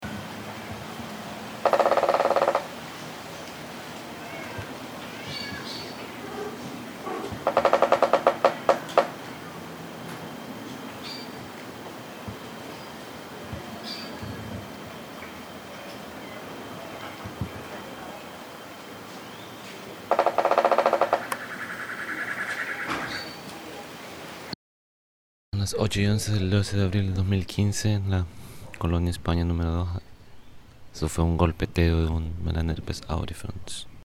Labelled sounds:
Velasquez's Woodpecker (Melanerpes santacruzi)
- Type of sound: drumming
- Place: Mejicanos, San Salvador, San Salvador, El Salvador
- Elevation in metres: 750
- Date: 2015-04-12 08:00